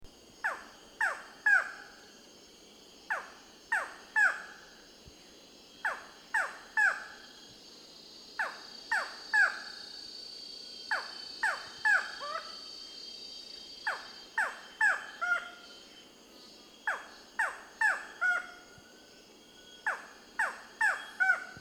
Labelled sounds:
Cryptic Forest Falcon (Micrastur mintoni)
- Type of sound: song
- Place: Cristalino Jungle Lodge, MT, Brazil
- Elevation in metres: 260
- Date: 2013-09-19 09:30
- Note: Calling from secondary growth